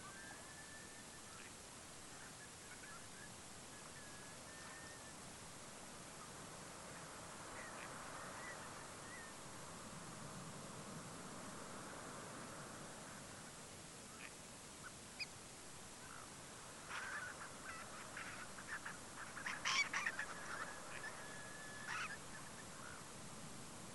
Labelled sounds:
Eurasian Whimbrel (Numenius phaeopus)
- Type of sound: chatter